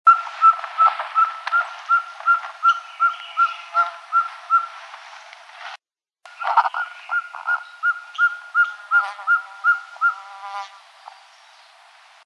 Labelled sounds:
Ferruginous Pygmy Owl (Glaucidium brasilianum)
- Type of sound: song
- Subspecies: ridgwayi
- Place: Pindobas IV, Conceicao do Castelo-ES, Espírito Santo, Brazil
- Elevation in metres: 1100
- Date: 2004-09-05 00:00